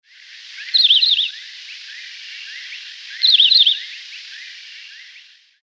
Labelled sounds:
Many-colored Chaco Finch (Saltatricula multicolor)
- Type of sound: song
- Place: Filadelfia, Boqueron, Chaco, Argentina
- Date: 2001-03-11